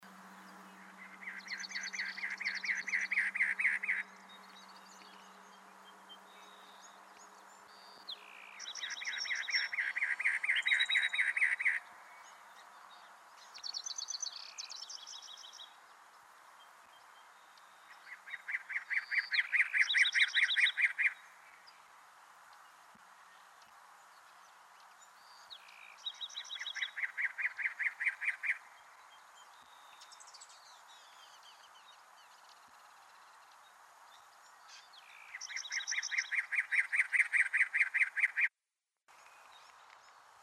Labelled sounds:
Cactus Wren (Campylorhynchus brunneicapillus)
- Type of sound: song
- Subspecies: sandiegensis
- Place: Lake Hodges, San Diego, California, United States
- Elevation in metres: 100
- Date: 1995-04-09